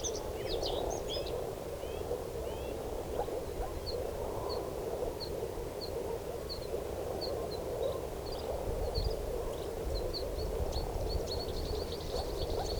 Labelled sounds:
Bluethroat (Luscinia svecica)
- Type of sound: song